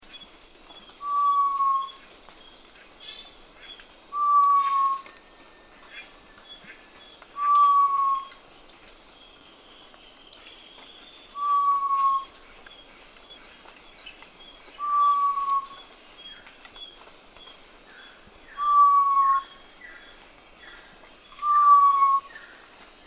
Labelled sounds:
Tawny-faced Quail (Rhynchortyx cinctus)
- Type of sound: song
- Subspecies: australis
- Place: Playa de Oro, Esmeraldas, Ecuador
- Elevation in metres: 250
- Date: 2012-02-25 07:00
- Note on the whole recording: natural vocalization; nearly the entire song from an unseen bird (the first two notes missed)